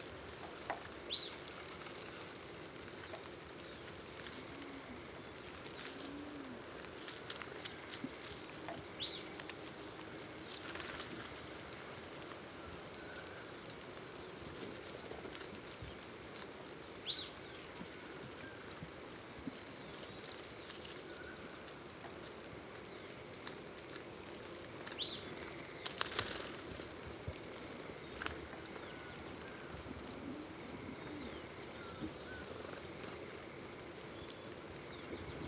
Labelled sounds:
Pearled Treerunner (Margarornis squamiger)
- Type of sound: call